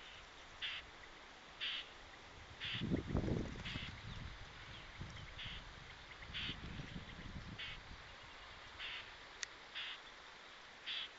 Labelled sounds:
Common Whitethroat (Curruca communis)
- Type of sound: alarm call